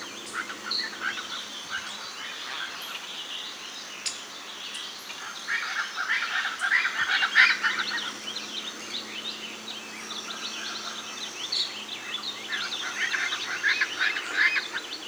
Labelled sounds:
East Brazilian Chachalaca (Ortalis araucuan)
- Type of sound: duet